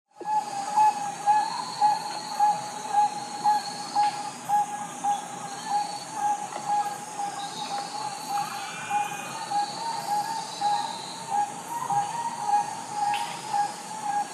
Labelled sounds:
Crested Guan (Penelope purpurascens)
- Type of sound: song
- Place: Tikal, Peten, Guatemala
- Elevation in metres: 260
- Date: 2008-09-25
- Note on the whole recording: Went berserk at dusk. Same birds on XC84359 and XC84360